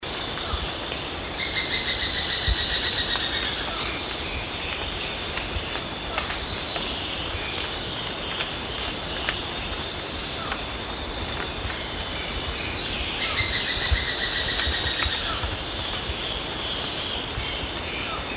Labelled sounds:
Rufous-tailed Foliage-gleaner (Anabacerthia ruficaudata)
- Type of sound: song
- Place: Zamora-Chinchipe: 'Cabañas Yankuam' 2 km S Las Orchideas, Nangaritza Valley, Ecuador
- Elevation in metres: 900
- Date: 2007-04-07 06:05
- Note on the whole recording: Humid forest undergrowth